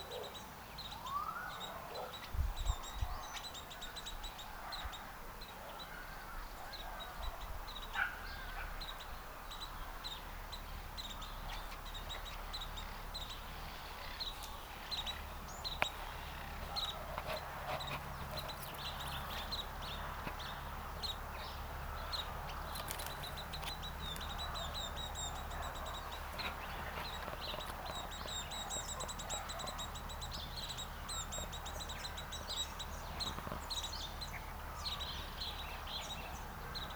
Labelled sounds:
Orange River White-eye (Zosterops pallidus)